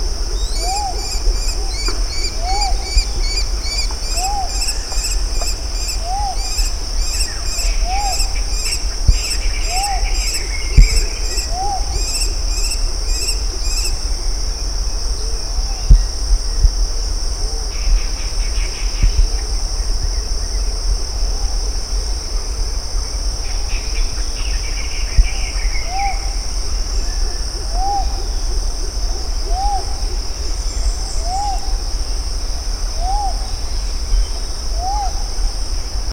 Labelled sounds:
Sultan's Cuckoo-Dove (Macropygia doreya)
- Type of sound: song